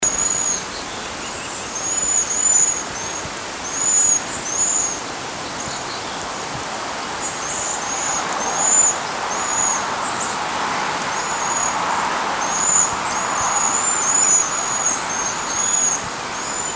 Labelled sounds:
Cedar Waxwing (Bombycilla cedrorum)
- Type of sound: call
- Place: Knoxville, Tennessee, United States
- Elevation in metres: 100
- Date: 2009-11-20
- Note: Several birds here in a flock in my neighborhood